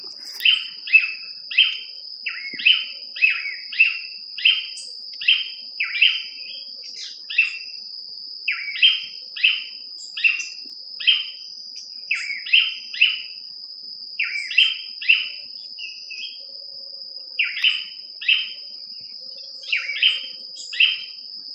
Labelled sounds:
Blue Manakin (Chiroxiphia caudata)
- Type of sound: call
- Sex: female, male
- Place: Anhembi, São Paulo, Brazil
- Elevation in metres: 550
- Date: 2019-05-12 09:30